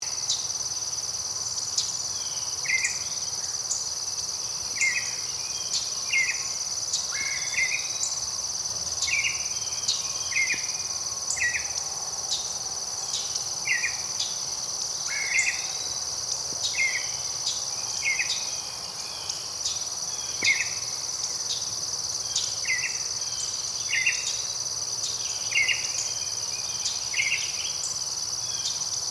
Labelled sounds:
Baltimore Oriole (Icterus galbula)
- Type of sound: call
- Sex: male
- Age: adult
- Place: Tama (near Burlington), Des Moines, Iowa, United States
- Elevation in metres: 220
- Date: 2023-08-28 07:00
- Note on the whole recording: About 15m away in canopy of deciduous forest, foraging